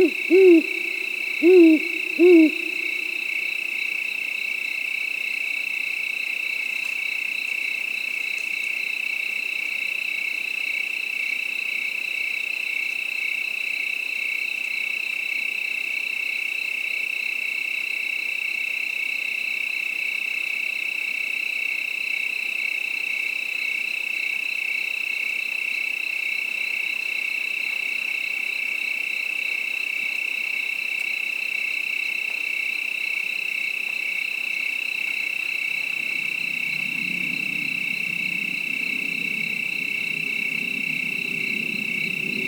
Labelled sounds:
Great Horned Owl (Bubo virginianus)